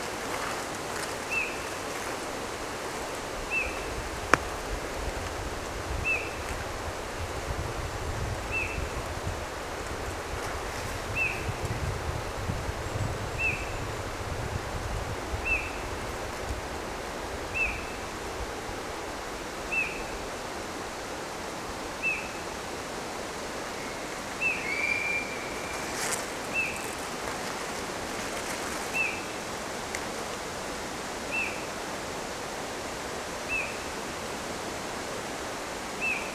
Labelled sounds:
Eurasian Bullfinch (Pyrrhula pyrrhula)
- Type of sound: call